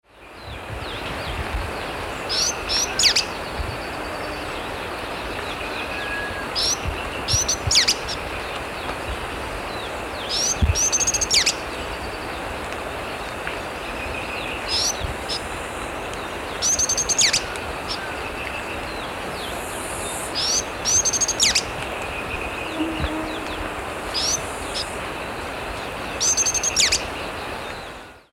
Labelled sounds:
White-banded Tyrannulet (Mecocerculus stictopterus)
- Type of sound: dawn song
- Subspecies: stictopterus
- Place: Loja: between Selva Alegre and Manu, Ecuador
- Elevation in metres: 2850
- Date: 1995-02-13 05:50